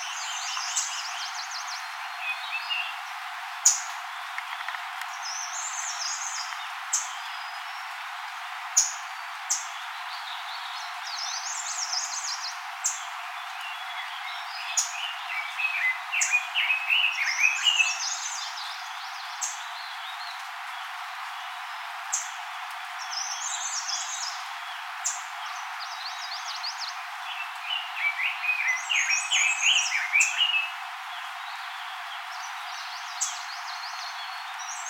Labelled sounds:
Pygmy Cupwing (Pnoepyga pusilla)
- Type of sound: call